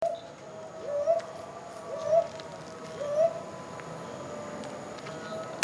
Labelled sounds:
Brown Hawk-Owl (Ninox scutulata)
- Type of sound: song
- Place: Kesbewa (near Pannipitiya), Colombo, Western Province, Sri Lanka
- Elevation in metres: 20
- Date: 2021-04-01 18:30